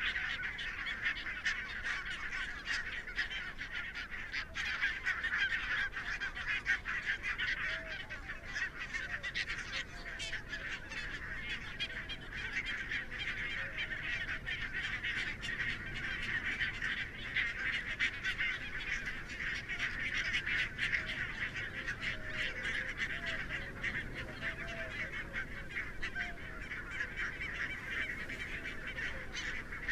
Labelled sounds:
Barnacle Goose (Branta leucopsis)